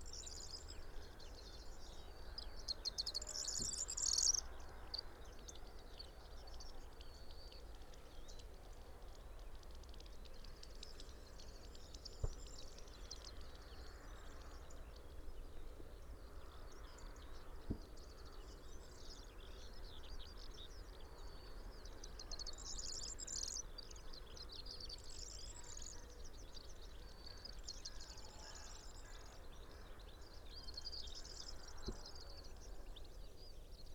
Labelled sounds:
Corn Bunting (Emberiza calandra)